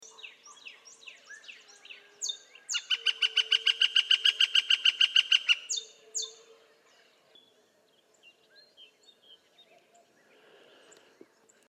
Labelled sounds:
Gilded Flicker (Colaptes chrysoides)
- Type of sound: song
- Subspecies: tenebrosus
- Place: Arroyo Mentidero y Rio Cuchujaqui, Sonora, Mexico
- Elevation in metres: 200
- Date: 2019-07-28 06:42
- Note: one song from a perch on an hecho cactus